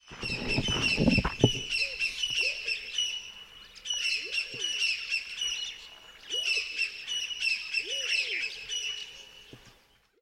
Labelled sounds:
Crested Francolin (Ortygornis sephaena)
- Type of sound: song
- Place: Simbo Beach Resort, Lake Langano, Oromia, Ethiopia
- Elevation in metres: 1600
- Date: 2019-04-02 07:00
- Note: Not seen. Calling from dry acacia woodland